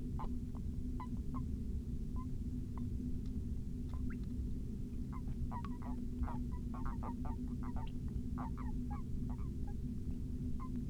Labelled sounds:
Common Toad (Bufo bufo)
- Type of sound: advertisement call